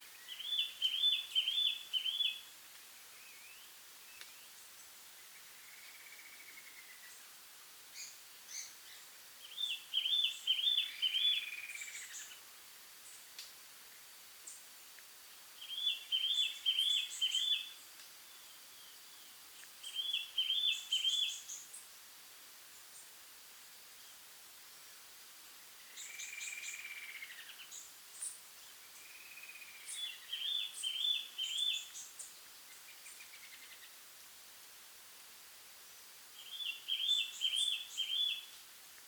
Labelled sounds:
Grey-eyed Greenlet (Hylophilus amaurocephalus)
- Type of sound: song
- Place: Ouro Preto, Minas Gerais, Brazil
- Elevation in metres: 1100
- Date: 2013-04-25 14:53